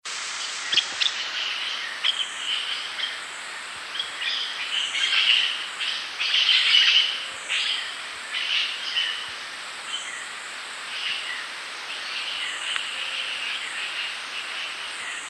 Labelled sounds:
White-winged Parakeet (Brotogeris versicolurus)
- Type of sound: flight call
- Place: Ilha do Curuá, Arquipélago do Bailique, Macapá, Amapá, Brazil
- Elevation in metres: 20
- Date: 1996-11-13 17:00